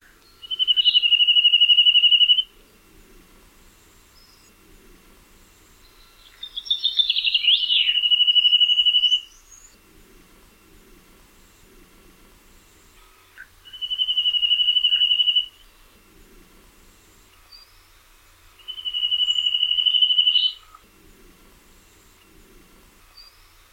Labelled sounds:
Corsican Nuthatch (Sitta whiteheadi)
- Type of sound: song
- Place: Corte, Corsica, France
- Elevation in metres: 550
- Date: 2011-03-31 07:00